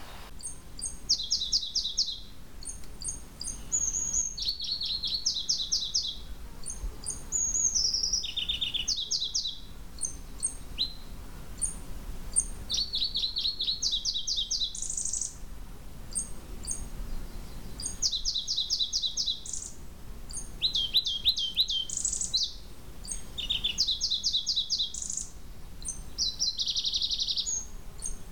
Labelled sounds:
Pallas's Leaf Warbler (Phylloscopus proregulus)
- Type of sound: song
- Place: Staraya Kamenka, Lazovskiy rayon, Primorskiy kray, Russian Federation
- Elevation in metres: 180
- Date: 2002-05-23 08:00